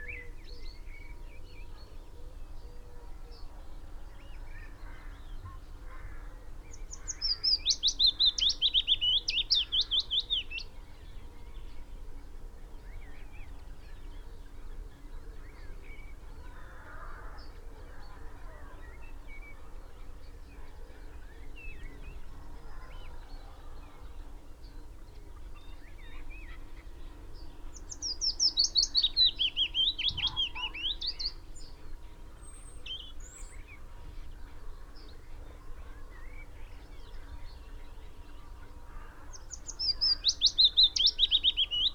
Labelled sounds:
Willow Warbler (Phylloscopus trochilus)
- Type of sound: song